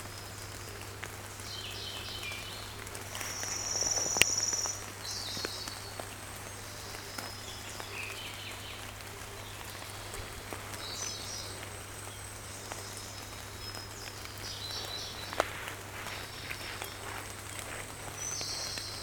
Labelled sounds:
Pale-legged Leaf Warbler (Phylloscopus tenellipes)
- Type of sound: song